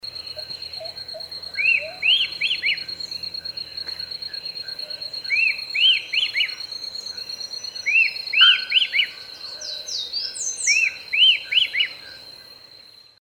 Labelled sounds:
Rufous-tailed Attila (Attila phoenicurus)
- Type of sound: Song
- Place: Estrada da Graciosa, Paraná state, Brazil
- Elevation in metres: 875
- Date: 2002-11-18 07:38